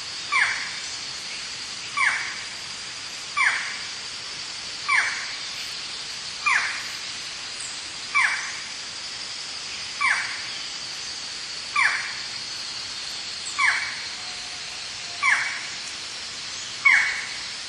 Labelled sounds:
Barred Forest Falcon (Micrastur ruficollis)
- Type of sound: call